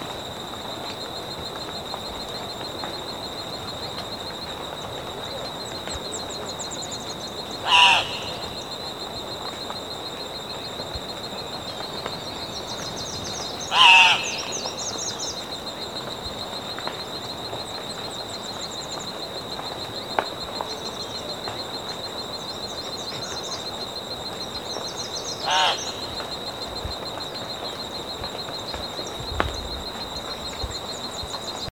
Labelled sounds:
Andean Cock-of-the-rock (Rupicola peruvianus)
- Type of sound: call